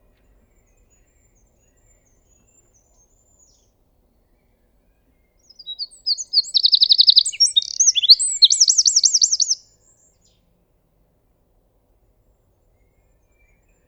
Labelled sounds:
Eurasian Wren (Troglodytes troglodytes)
- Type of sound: song